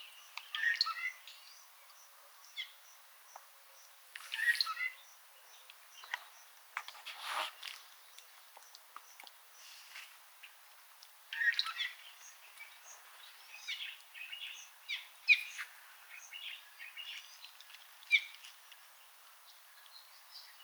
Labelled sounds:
Mosque Swallow (Cecropis senegalensis)
- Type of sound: call
- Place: Coagri, Quinhámel, Biombo, Guinea-Bissau
- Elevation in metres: 10
- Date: 2020-02-22 09:00
- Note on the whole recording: Recorded from high up from a tree, same bird(s) as in XC664826 Editing: High-pass filter, some amplification, some noise reduction. Equipment: Olympus LS-12 digital recorder with internal microphone